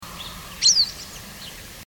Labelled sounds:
Western Yellow Wagtail (Motacilla flava)
- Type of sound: flight call
- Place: Horn, Nyköping Municipality, Södermanlands län, Sweden
- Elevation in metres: 10
- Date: 2021-09-26 08:59